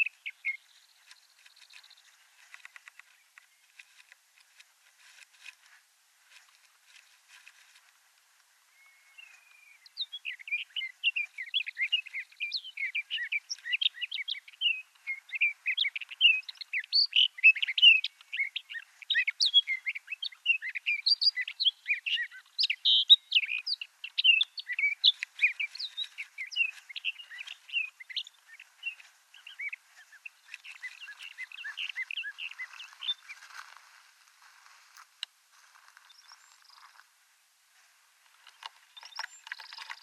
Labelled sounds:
Sage Thrasher (Oreoscoptes montanus)
- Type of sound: song